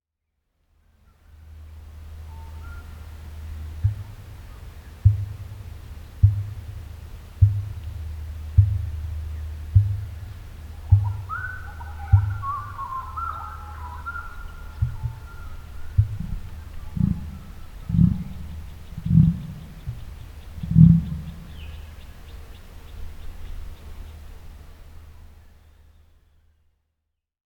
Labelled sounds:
Emu (Dromaius novaehollandiae)
- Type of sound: call
- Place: The Pilliga, New South Wales, Australia
- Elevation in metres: 320
- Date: 2015-03-30 07:00
- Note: Drumming followed by grunts